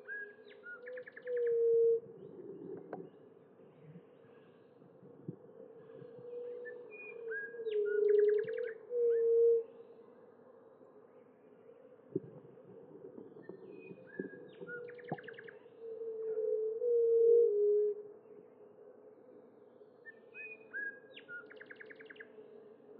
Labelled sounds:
White-tipped Dove (Leptotila verreauxi)
- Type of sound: song